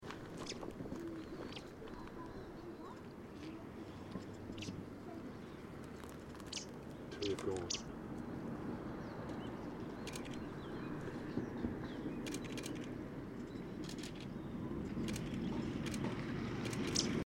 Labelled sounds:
African Pipit (Anthus cinnamomeus)
- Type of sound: call
- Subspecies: eximius
- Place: Abha, Aseer Province, Saudi Arabia
- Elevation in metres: 2700
- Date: 2022-08-18 15:30